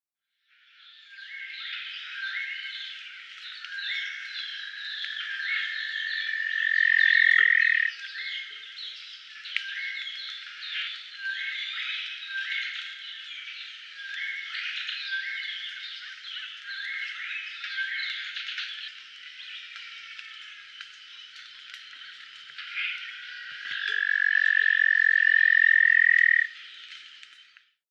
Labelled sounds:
Scaly-throated Honeyguide (Indicator variegatus)
- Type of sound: song
- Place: Dlinza Forest Nature Reserve, Kwazulu-Natal, South Africa
- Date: 2014-11-01 08:00